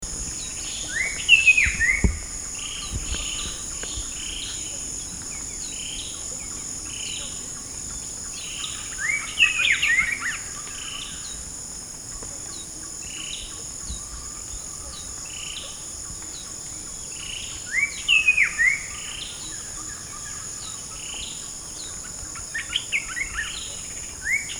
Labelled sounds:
Common Iora (Aegithina tiphia)
- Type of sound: song
- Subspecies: aequanimis
- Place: Kinabatangan District (near Kinabatangan), Bahagian Sandakan, Sabah, Malaysia
- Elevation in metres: 20
- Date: 2022-05-26 06:00